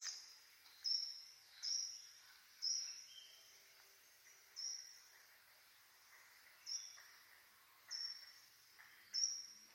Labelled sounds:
Short-toed Treecreeper (Certhia brachydactyla)
- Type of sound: call
- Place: Melres, Gondomar, Porto, Portugal
- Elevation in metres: 20
- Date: 2021-07-04 11:00